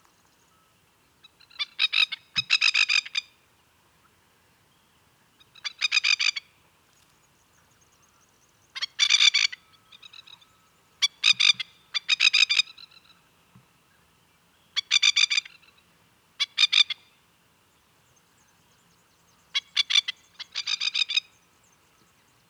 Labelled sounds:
Masked Lapwing (Vanellus miles)
- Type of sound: song